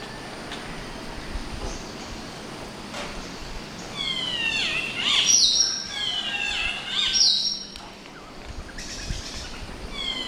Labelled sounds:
Balicassiao (Dicrurus balicassius)
- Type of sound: song